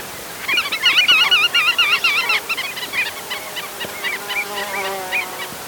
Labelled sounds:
Black-tailed Godwit (Limosa limosa)
- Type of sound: call
- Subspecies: melanuroides
- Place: Ikh Tashgay, Dornod, Mongolia
- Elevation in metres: 700
- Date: 2019-07-22 09:30